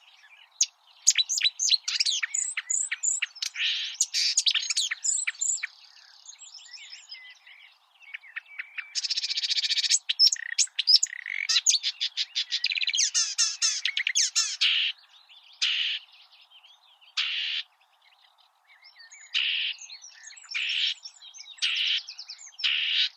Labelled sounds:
Marsh Warbler (Acrocephalus palustris)
- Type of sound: song